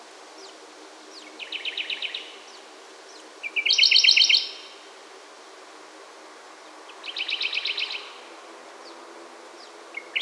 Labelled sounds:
Radde's Warbler (Phylloscopus schwarzi)
- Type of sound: song
- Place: Irkutsky District, Irkutsk Oblast, Russian Federation
- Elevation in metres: 550
- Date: 2019-06-28 12:00